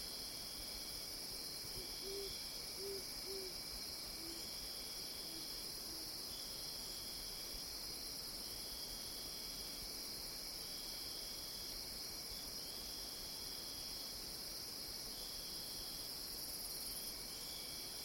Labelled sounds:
Great Horned Owl (Bubo virginianus)
- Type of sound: song